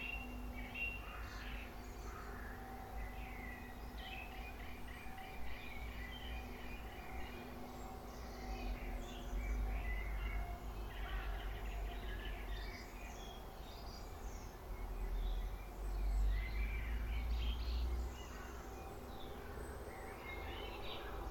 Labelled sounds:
Song Thrush (Turdus philomelos)
- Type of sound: song